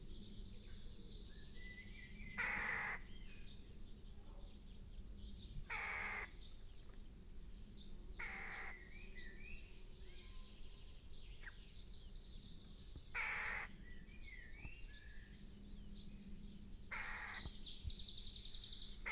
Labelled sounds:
Western Jackdaw (Coloeus monedula)
- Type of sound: call
- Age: juvenile
- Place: Ryedale District (near West Heslerton), North Yorkshire, England, United Kingdom
- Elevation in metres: 160
- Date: 2015-06-10 07:07
- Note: Juvenile jackdaw calls ... not filtered ... parabolic ... background noise